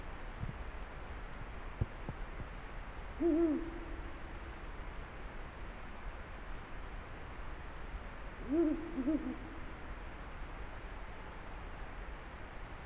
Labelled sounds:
Ural Owl (Strix uralensis)
- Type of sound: call, song
- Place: Bavarian Forest National Park, Bayern, Germany
- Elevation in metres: 880
- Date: 2015-04-07 23:43